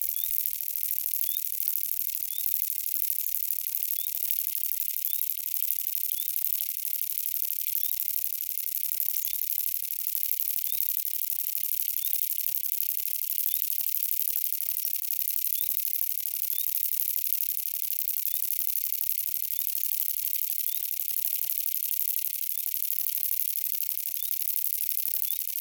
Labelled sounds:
Long-winged Conehead (Conocephalus fuscus)
- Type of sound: calling song